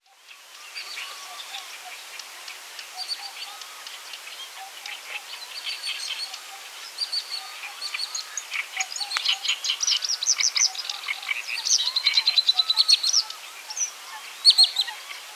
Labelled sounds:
Black-browed Reed Warbler (Acrocephalus bistrigiceps)
- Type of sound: song
- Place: 辉河湿地(Huihe Wetland), China
- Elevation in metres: 650
- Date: 2023-07-18 19:40
- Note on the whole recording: bird singing in reeds aat the edge of the marshes